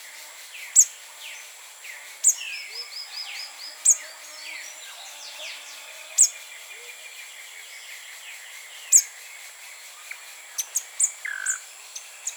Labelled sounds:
Scrub Tanager (Stilpnia vitriolina)
- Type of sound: call
- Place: Mana Dulce, Cundinamarca, Colombia
- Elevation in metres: 380
- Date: 2020-03-30 08:00